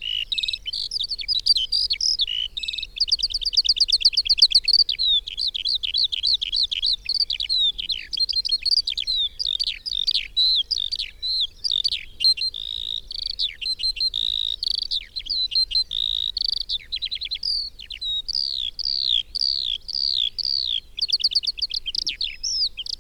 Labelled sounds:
Eurasian Skylark (Alauda arvensis)
- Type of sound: song